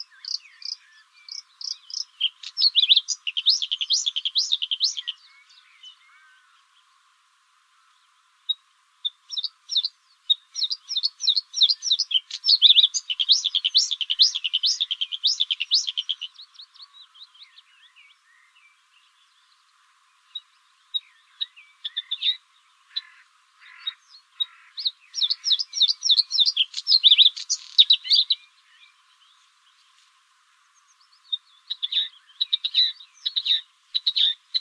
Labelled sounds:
Bluethroat (Luscinia svecica)
- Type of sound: song